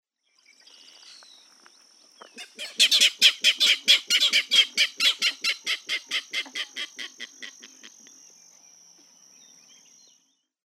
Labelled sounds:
King Rail (Rallus elegans)
- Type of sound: "chuff" series
- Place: Pintail Loop, Cameron Prairie NWR, Cameron Parish, LA, United States
- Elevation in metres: 0
- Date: 2017-04-13 08:30
- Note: Natural duet chuff series from a pair that had been foraging in the open at edge of freshwater marsh